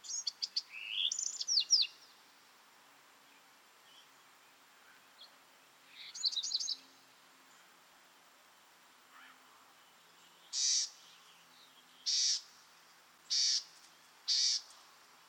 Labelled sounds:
Bewick's Wren (Thryomanes bewickii)